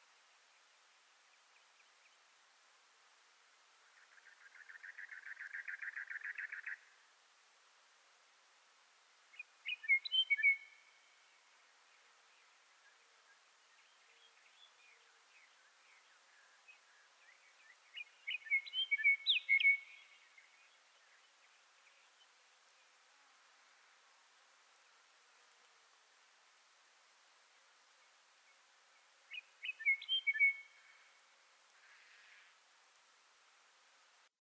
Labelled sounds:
Scott's Oriole (Icterus parisorum)
- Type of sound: song